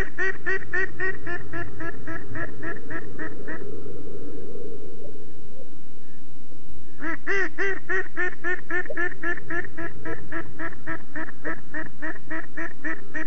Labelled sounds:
Mallard (Anas platyrhynchos)
- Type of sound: call